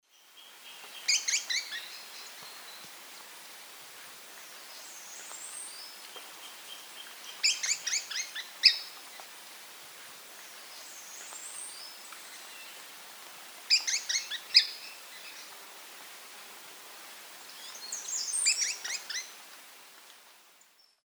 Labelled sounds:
Sulphur-bellied Tyrannulet (Mecocerculus minor)
- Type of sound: song
- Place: Napo: 'Cabañas San Isidro', 1-2 km SW Cosanga, Ecuador
- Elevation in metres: 2050